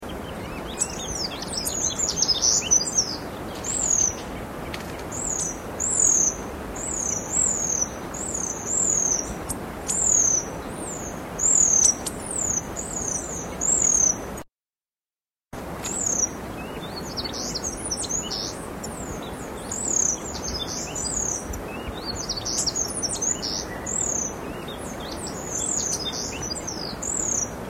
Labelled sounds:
Mountain Wren (Troglodytes solstitialis)
- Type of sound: call, song
- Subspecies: frater
- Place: Río Escalera upper camp, Tariquia, Tarija, Bolivia
- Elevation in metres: 2150
- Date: 1992-09-27